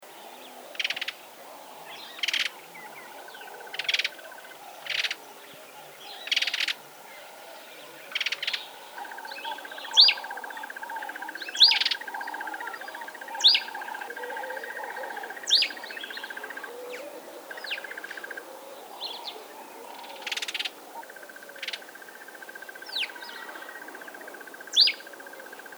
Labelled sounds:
Cape Sparrow (Passer melanurus)
- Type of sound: call
- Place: Bloemfontein, Motheo, Free State, South Africa
- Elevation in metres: 1500
- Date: 2017-07-15 06:00
- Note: A pair of sparrows in the early morning. Rather soft conversational calls interspersed with song-like notes. Composite track